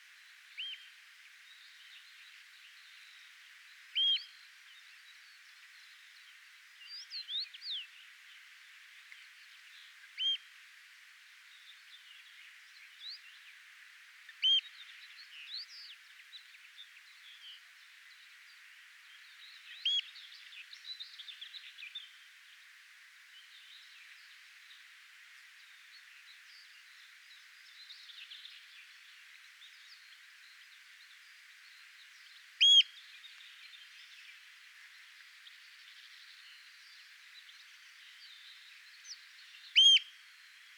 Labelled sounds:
Eurasian Oystercatcher (Haematopus ostralegus)
- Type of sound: call
- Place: Gedser, Gedser bird observatory and ringing station (GFU), Denmark
- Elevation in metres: 2
- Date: 2010-06-27 06:23
- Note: A single bird approaches from far at sea